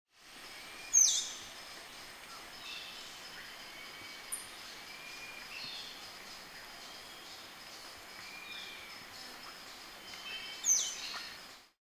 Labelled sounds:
Bay-headed Tanager (Tangara gyrola)
- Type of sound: call
- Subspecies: catharinae
- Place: Wildsumaco, 5km NW Guagua Sumaco, Napo, Ecuador
- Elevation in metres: 1400
- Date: 2011-01-31 10:00
- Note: Natural vocalization. From canopy